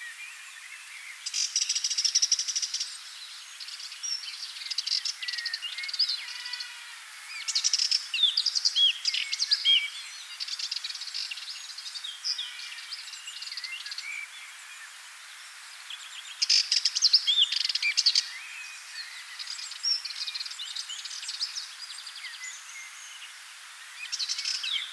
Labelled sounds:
Sardinian Warbler (Curruca melanocephala)
- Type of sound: song